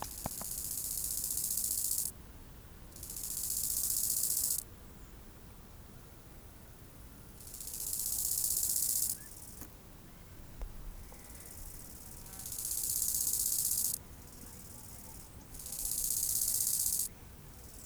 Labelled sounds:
Chorthippus biguttulus
- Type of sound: calling song
- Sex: male
- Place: Cheboksary, Gorod Cheboksary, Chuvashia Republic, Russian Federation
- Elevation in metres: 140
- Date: 2023-08-20 10:00